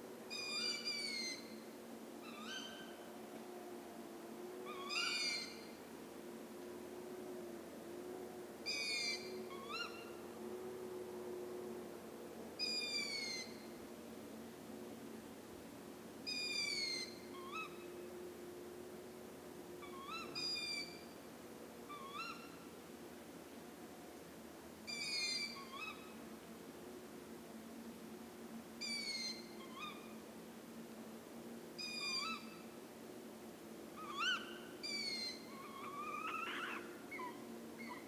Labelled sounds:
Long-eared Owl (Asio otus)